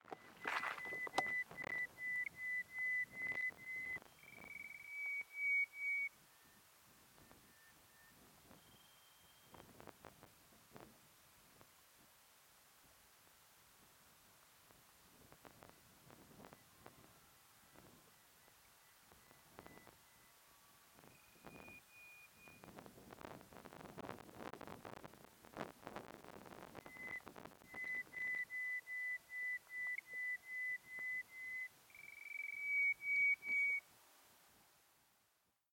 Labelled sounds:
Greater Hoopoe-Lark (Alaemon alaudipes)
- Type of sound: song
- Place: Al Qudra Lake, United Arab Emirates
- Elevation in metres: 70
- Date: 2020-02-28 16:00